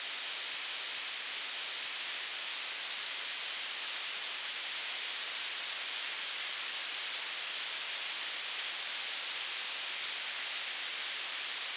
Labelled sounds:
Salvadori's Antwren (Myrmotherula minor)
- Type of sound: call, song
- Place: Rio Cristina, Sertão de Barra do Una, São Sebastião, São Paulo, Brazil
- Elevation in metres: 30
- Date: 2000-05-01 07:45
- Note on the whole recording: DCB 313-2